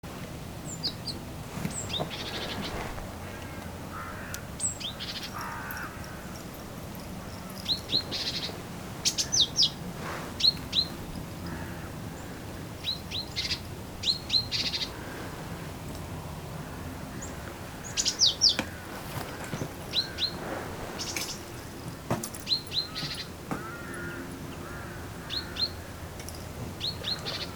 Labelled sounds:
Great Tit (Parus major)
- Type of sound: call
- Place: Kharabalinskiy rayon, Astrakhanskaya oblast', Russian Federation
- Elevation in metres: -20
- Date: 2016-10-15 08:00